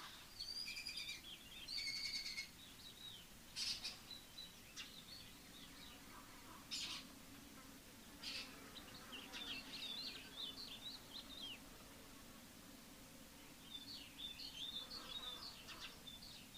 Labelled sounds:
Lesser Kestrel (Falco naumanni)